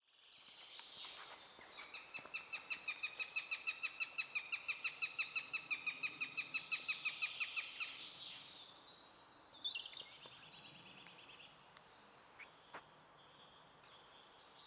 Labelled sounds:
Eurasian Jay (Garrulus glandarius)
- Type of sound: call, imitation, song, mimicry/imitation
- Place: Arrondissement Halle-Vilvoorde (near Beersel), Vlaams-Brabant, Vlaams Gewest, Belgium
- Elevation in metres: 90
- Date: 2022-04-03 08:30